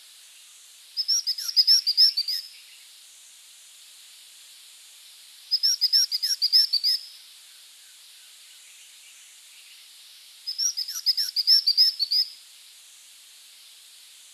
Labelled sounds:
White-bibbed Antbird (Myrmoderus loricatus)
- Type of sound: song